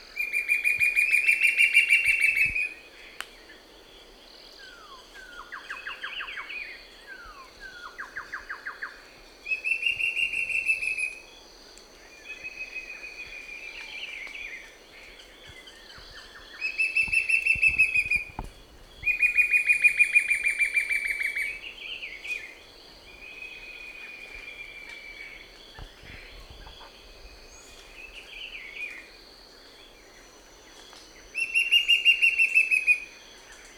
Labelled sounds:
East Amazonian Fire-eye (Pyriglena leuconota)
- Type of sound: song